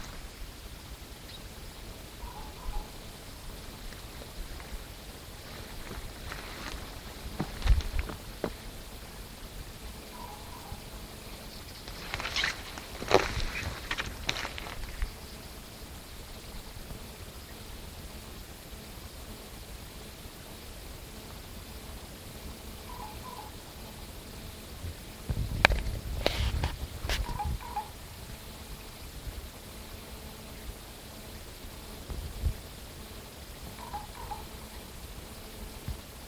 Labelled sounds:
Northern Raven (Corvus corax)
- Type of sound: not known
- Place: Palaiochiora, Kythera, Athens, Greece
- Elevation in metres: 170
- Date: 2016-02-10 12:00